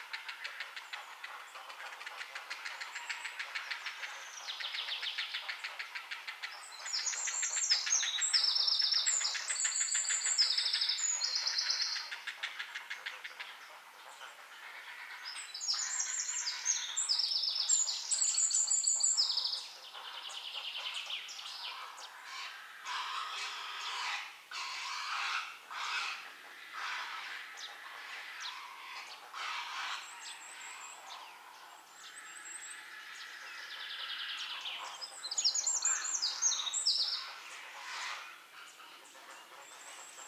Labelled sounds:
Grey Heron (Ardea cinerea)